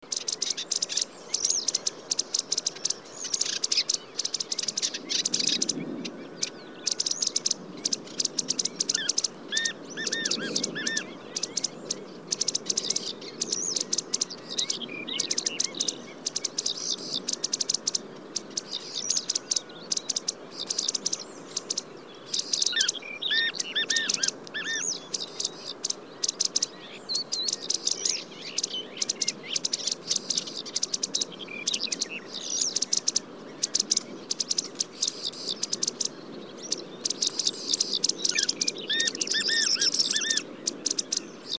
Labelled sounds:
Delicate Prinia (Prinia lepida)
- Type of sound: alarm call
- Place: Çukurkamış, Karataş, Adana Province, Turkey
- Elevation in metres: 0
- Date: 2000-05-03 18:00